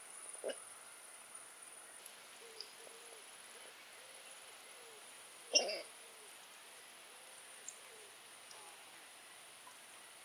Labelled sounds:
Water Rail (Rallus aquaticus)
- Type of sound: call